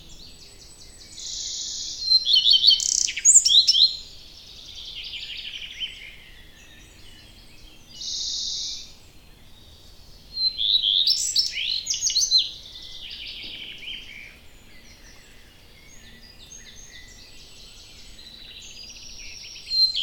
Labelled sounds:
Common Redstart (Phoenicurus phoenicurus)
- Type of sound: song